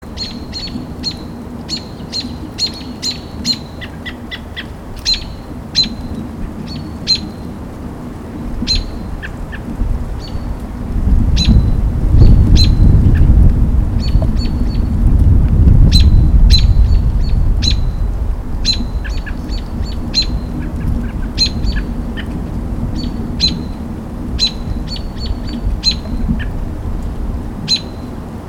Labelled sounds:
American Robin (Turdus migratorius)
- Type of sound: call
- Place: Oyster Bay, Nassau, New York, United States
- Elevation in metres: 10
- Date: 2015-04-08 19:00